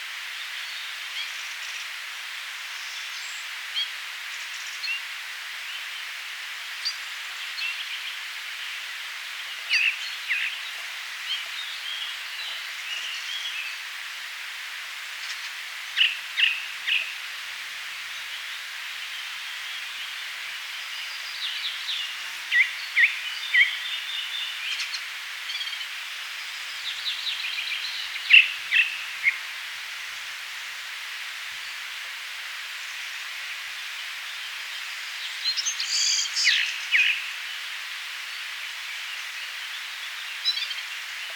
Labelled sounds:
Citril Finch (Carduelis citrinella)